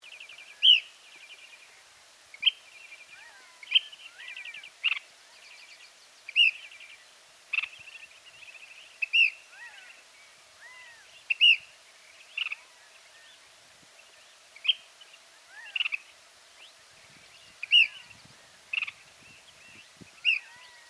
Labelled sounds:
Ash-throated Flycatcher (Myiarchus cinerascens)
- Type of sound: song
- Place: Cibola, La Paz County, Arizona, United States
- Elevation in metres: 70
- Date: 2020-04-20 05:00